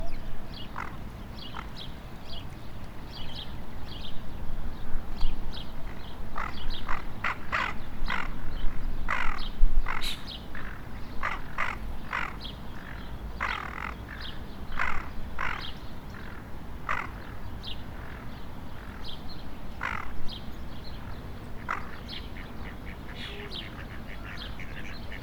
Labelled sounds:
Tufted Duck (Aythya fuligula)
- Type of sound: call
- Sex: female
- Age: adult
- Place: Kreisfreie Stadt Berlin (near Berlin), Berlin, Germany
- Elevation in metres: 30
- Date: 2022-06-08 06:30